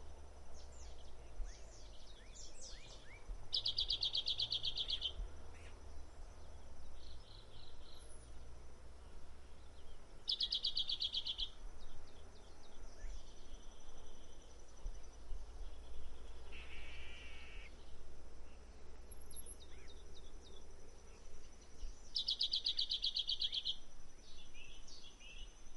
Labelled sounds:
Woodpecker Finch (Camarhynchus pallidus)
- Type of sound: song